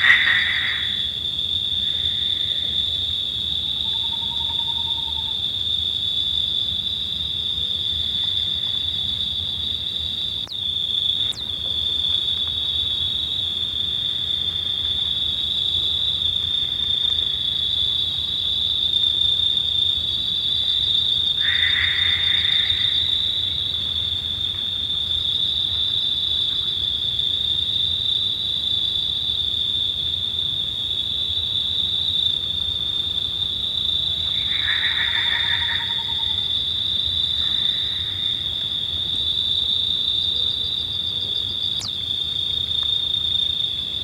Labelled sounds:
'Santa Marta' Screech-Owl (Megascops sp)
- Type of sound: song